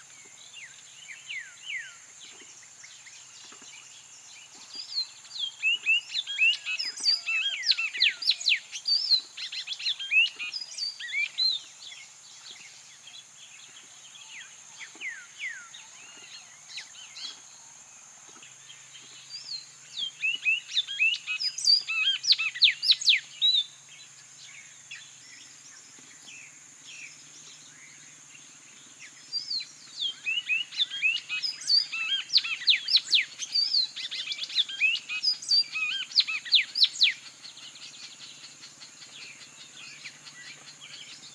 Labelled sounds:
Large-billed Seed Finch (Sporophila crassirostris)
- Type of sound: song